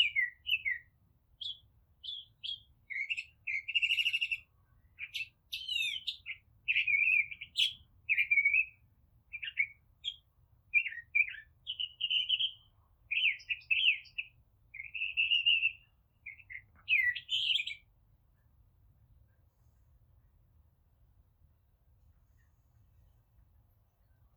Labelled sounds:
Curve-billed Thrasher (Toxostoma curvirostre)
- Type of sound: song